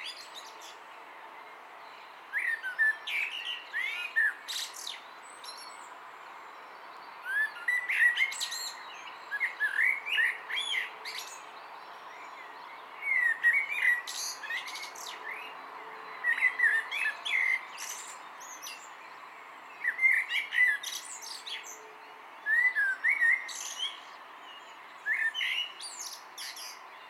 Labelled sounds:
Common Blackbird (Turdus merula)
- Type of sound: song